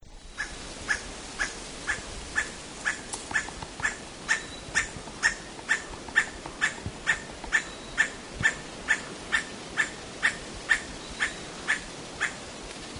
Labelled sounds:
Emerald Toucanet (Aulacorhynchus prasinus)
- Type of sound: song
- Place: Reserva El Jaguar, Jinotega, Nicaragua
- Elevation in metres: 1300
- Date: 2014-03-14 12:30
- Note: Cloud forest, probably a male calling a female wich was very close